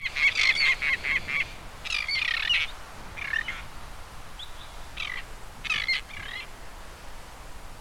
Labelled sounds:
Royal Tern (Thalasseus maximus)
- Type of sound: call
- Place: Peninsula de Araya, Sucre, Venezuela
- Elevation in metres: 0
- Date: 2003-07-28 09:00
- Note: ID certainty 100%. (Archiv. tape 172 side B track 36 seq. A)